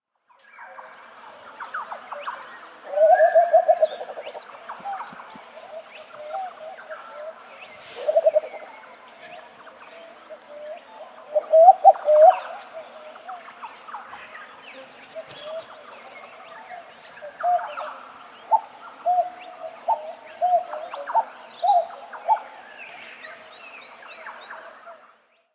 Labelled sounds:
Bar-shouldered Dove (Geopelia humeralis)
- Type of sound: call, song
- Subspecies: inexpectata
- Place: Twelve Mile Lagoon, Lakefield National Park, Queensland, Australia
- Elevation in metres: 50
- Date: 2018-09-04 08:00